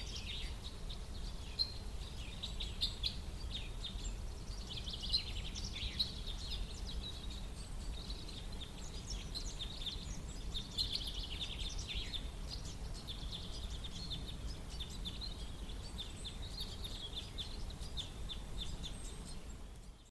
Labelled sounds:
Red Crossbill (Loxia curvirostra)